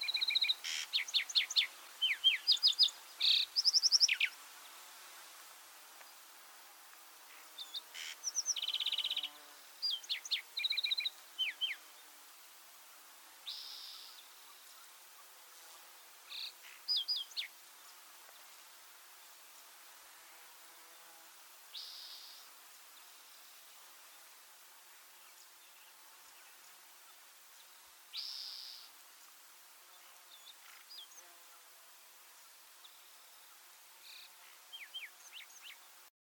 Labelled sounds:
Lark Sparrow (Chondestes grammacus)
- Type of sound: song